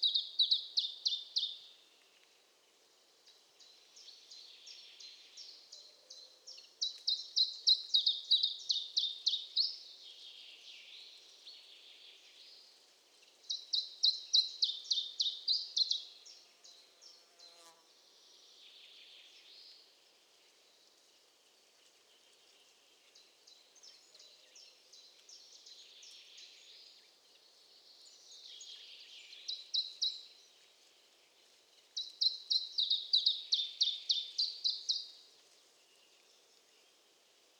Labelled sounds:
Iberian Chiffchaff (Phylloscopus ibericus)
- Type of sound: song